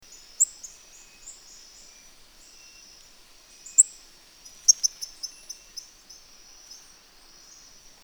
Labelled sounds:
Black-chinned Mountain Tanager (Anisognathus notabilis)
- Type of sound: call
- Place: RNA Las Tangaras, Choco, Colombia
- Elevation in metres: 1800
- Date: 2011-06-26 08:50
- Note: natural vocalization; calls from a single bird part of a larger flock, first while perched then in flight